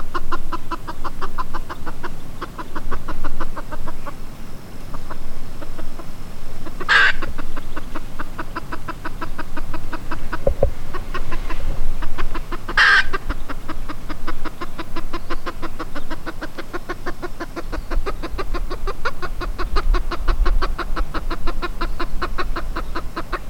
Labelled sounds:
Red Junglefowl (Gallus gallus)
- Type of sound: call